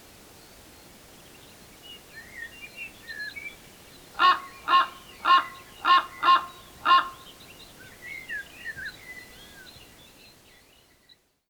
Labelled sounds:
Northern Raven (Corvus corax)